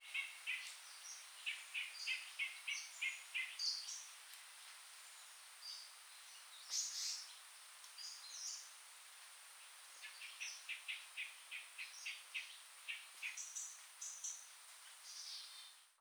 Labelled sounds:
Ochraceous Bulbul (Alophoixus ochraceus)
- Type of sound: call
- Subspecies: cambodianus
- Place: Bokor National Park, road up to top, Kampot Province, Cambodia
- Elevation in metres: 750
- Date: 2023-02-07 09:30